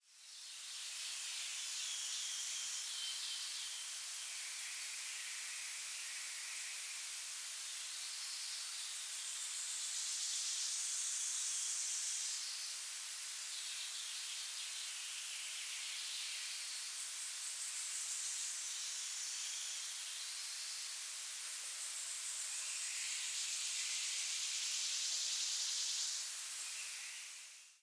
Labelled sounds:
Wood Warbler (Phylloscopus sibilatrix)
- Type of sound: song
- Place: Žytkavicki rajon, Homieĺskaja voblasć, Belarus
- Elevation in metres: 130
- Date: 2018-04-29 11:30